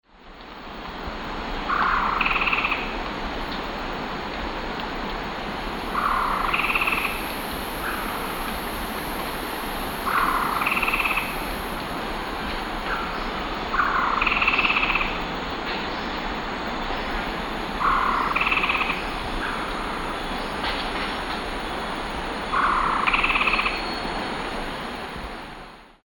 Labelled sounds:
Black-throated Trogon (Trogon rufus)
- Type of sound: alarm call, alarm calls
- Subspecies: cupreicauda
- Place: Esmeraldas: Awacachi Biological Corridor, Río Bogotá area, Ecuador
- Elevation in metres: 100